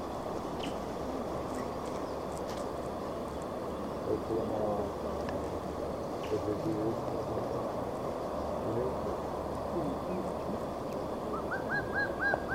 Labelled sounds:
Mountain Honeyeater (Microptilotis orientalis)
- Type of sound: call
- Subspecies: becki
- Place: Kama Village nr Mt Hagen Enga province, Papua New Guinea
- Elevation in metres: 2200
- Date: 2018-07-19 07:00
- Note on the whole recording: 6 chip notes